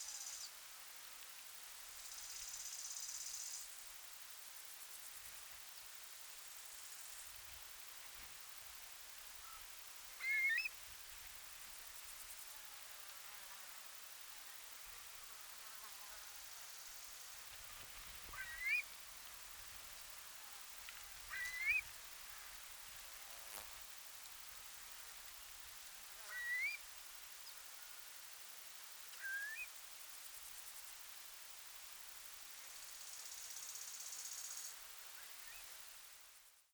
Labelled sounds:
Eurasian Curlew (Numenius arquata)
- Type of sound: flight call